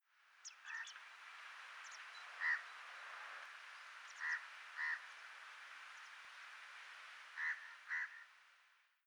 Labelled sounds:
House Crow (Corvus splendens)
- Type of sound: call
- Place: HaArava Region (near Eilat), Be'er Sheva, South District, Israel
- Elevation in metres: 10
- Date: 2019-02-02 15:52